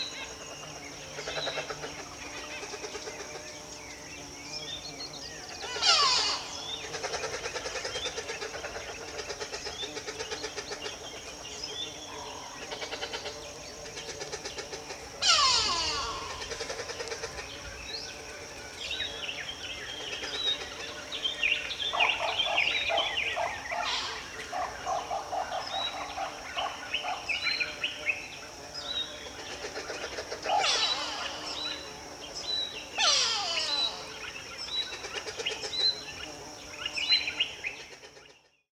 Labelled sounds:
Grey Go-away-bird (Crinifer concolor)
- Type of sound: call